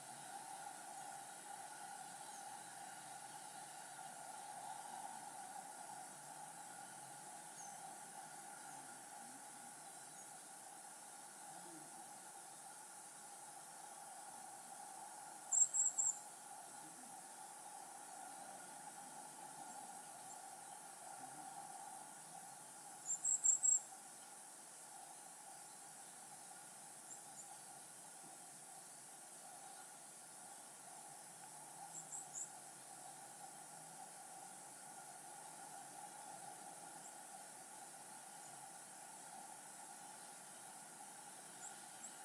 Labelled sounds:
Goldcrest (Regulus regulus)
- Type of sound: call